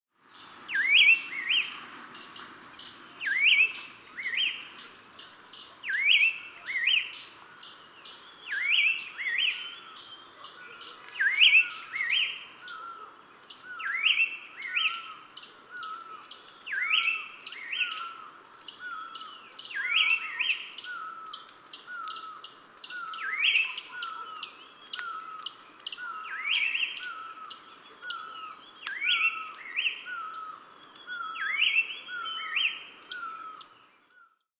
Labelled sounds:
Chestnut-crowned Laughingthrush (Trochalopteron erythrocephalum)